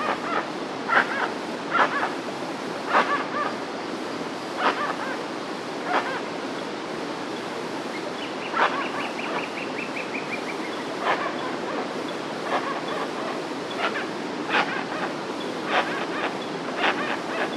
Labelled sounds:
Dusky-legged Guan (Penelope obscura)